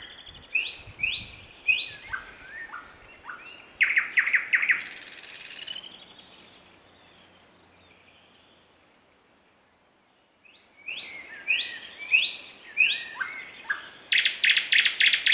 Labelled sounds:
Thrush Nightingale (Luscinia luscinia)
- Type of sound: song